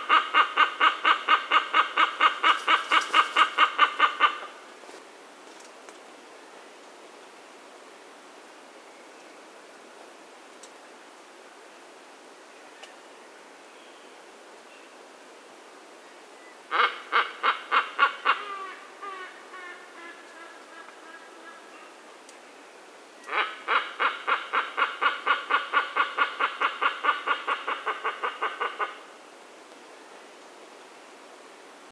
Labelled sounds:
Silvery-cheeked Hornbill (Bycanistes brevis)
- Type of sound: call